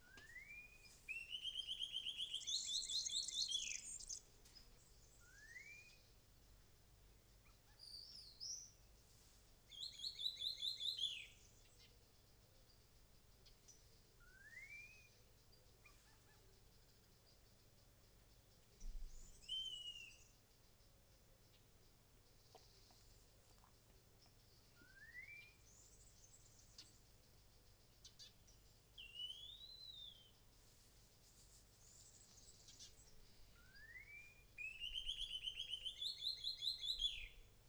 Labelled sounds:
Spotless Starling (Sturnus unicolor)
- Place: Cuenca Alta del Manzanares (near Soto del Real), Madrid, Comunidad de Madrid, Spain
- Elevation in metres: 950
- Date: 2023-04-09 11:00